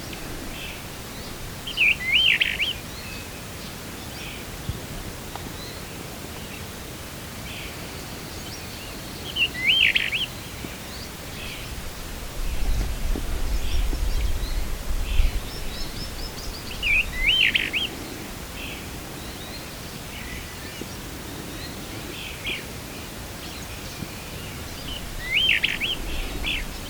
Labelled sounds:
Highland Elaenia (Elaenia obscura)
- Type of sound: dawn song